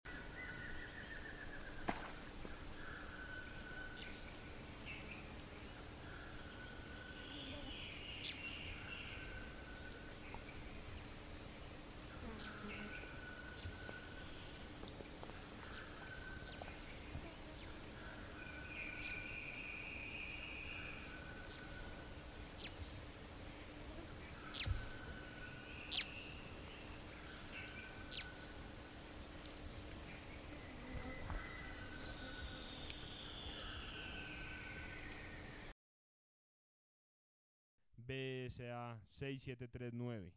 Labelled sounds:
White-banded Swallow (Atticora fasciata)
- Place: PNN Chiribiquete, cunaré- Amú, Colombia
- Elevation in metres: 350
- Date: 2001-01-02